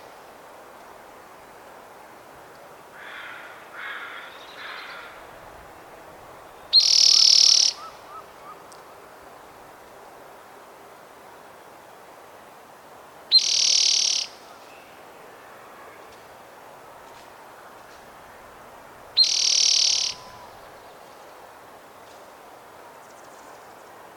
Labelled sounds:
Spotted Towhee (Pipilo maculatus)
- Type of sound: song